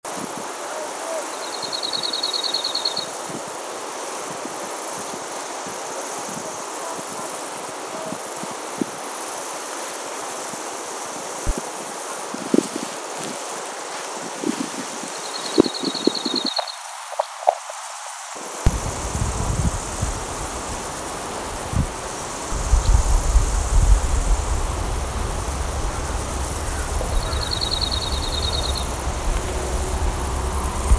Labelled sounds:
Cirl Bunting (Emberiza cirlus)
- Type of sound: song
- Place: Savigny-lès-Beaune, Côte-d'Or, Bourgogne Franche-Comté, France
- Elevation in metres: 260
- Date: 2017-07-24 16:30
- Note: Singing from a stand of trees in a mountain meadow. I thought it was a Greenfinch at first but on looking at the sonogram it seems to be a little complex of a phrase. I was told it is a Cirl Bunting and confirmed it